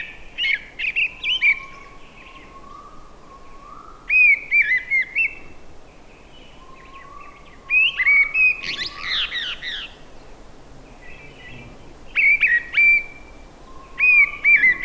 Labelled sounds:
Grey-winged Blackbird (Turdus boulboul)
- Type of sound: song